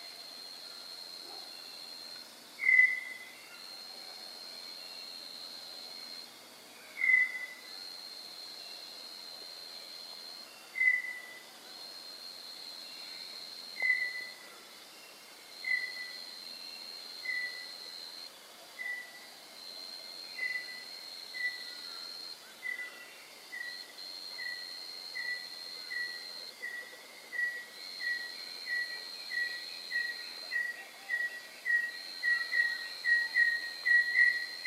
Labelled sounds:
Brown Tinamou (Crypturellus obsoletus)
- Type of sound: song